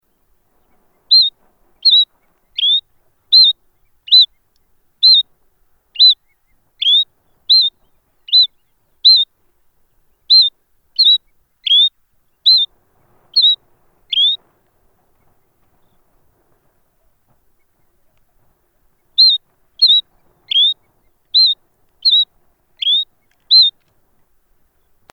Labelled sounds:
White-bridled Finch (Melanodera melanodera)
- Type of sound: song
- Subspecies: princetoniana
- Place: Pali Aike entrance road, XII Region, Chile
- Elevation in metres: 150
- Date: 2011-10-27 09:00
- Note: natural vocalization; song from a bird sitting on a short tuft of grass